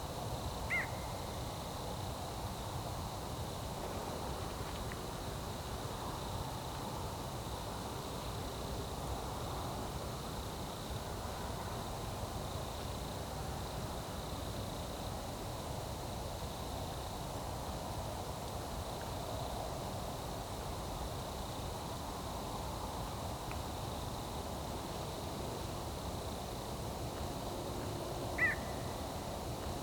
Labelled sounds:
Little Bittern (Ixobrychus minutus)
- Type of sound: nocturnal flight call
- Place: Forêt de Sénart (near Montgeron), Essonne, Île-de-France, France
- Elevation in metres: 90
- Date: 2020-08-10 03:05
- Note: The second call at 0:27